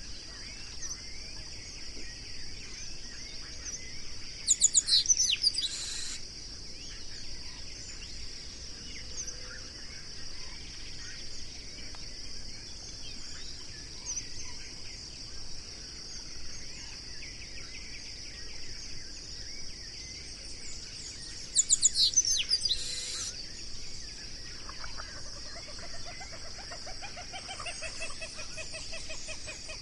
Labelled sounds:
Chestnut-capped Blackbird (Chrysomus ruficapillus)
- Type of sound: song